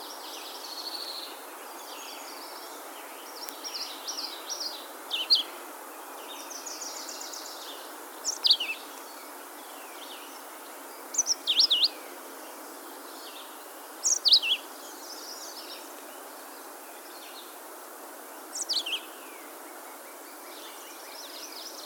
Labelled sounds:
Philadelphia Vireo (Vireo philadelphicus)
- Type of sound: song